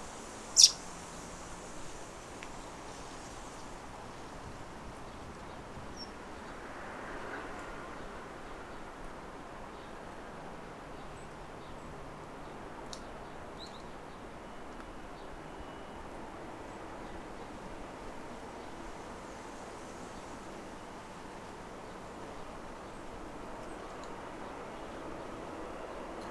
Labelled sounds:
Common Blackbird (Turdus merula)